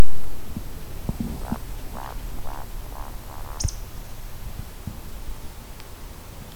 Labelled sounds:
Eurasian Woodcock (Scolopax rusticola)
- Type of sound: call
- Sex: male
- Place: Veghel - het Melven, Netherlands
- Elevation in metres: 10
- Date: 2012-07-09 22:44